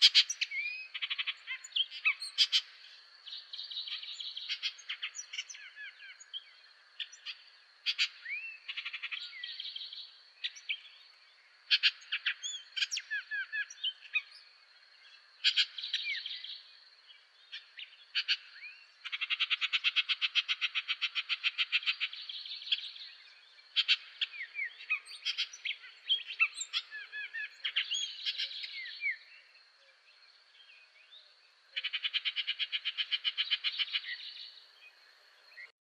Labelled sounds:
Bullock's Oriole (Icterus bullockii)